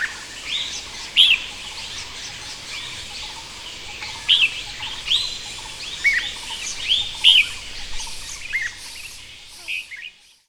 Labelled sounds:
Red-whiskered Bulbul (Pycnonotus jocosus)
- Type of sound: song